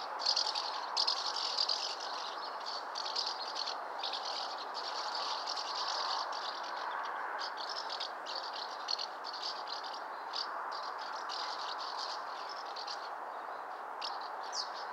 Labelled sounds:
Common House Martin (Delichon urbicum)
- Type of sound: flight call